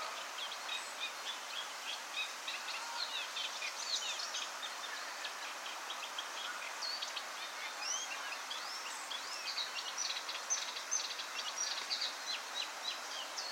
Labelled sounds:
Eurasian Reed Warbler (Acrocephalus scirpaceus)
- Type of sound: song